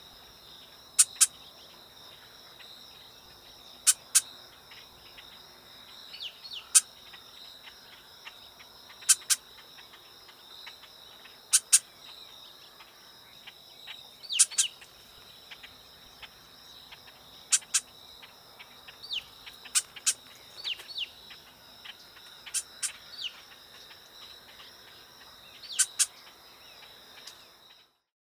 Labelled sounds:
Marsh Wren (Cistothorus palustris)
- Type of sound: call